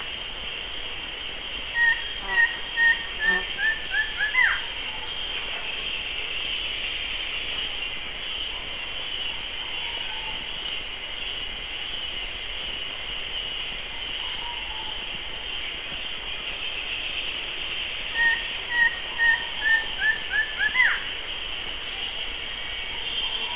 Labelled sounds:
Mouse-colored Antshrike (Thamnophilus murinus)
- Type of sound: song
- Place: Lower Rio Caura area, Bolivar, Venezuela
- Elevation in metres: 50
- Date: 1997-03-25 09:30
- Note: ID certainty 100%. (Archiv. tape 57 side B track 25 seq. A)